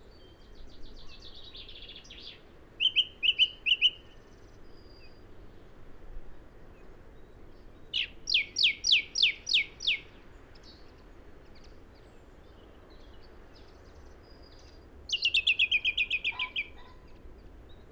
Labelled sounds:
Song Thrush (Turdus philomelos)
- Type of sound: song